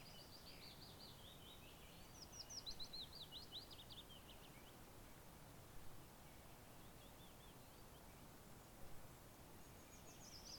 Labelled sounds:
Common Chiffchaff (Phylloscopus collybita)
- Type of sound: song